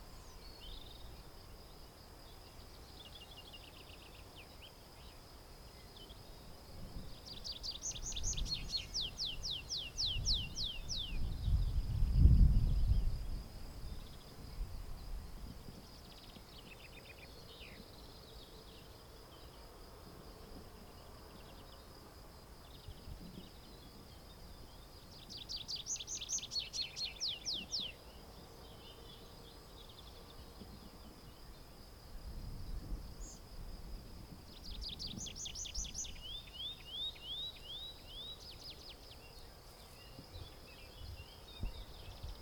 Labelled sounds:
Tree Pipit (Anthus trivialis)
- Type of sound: song